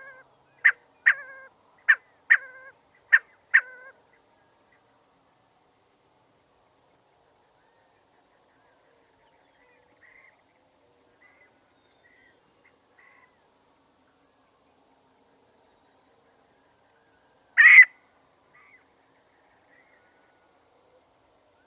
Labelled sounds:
Scaled Quail (Callipepla squamata)